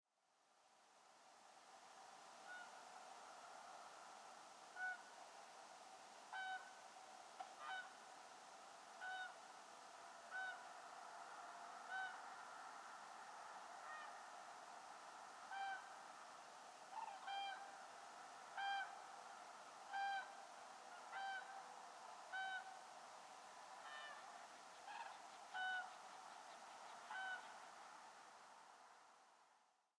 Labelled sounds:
Common Crane (Grus grus)
- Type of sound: flight call, nocturnal flight call
- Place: Panazol, Haute-Vienne, Nouvelle-Aquitaine, France
- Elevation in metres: 300
- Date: 2021-03-06 22:36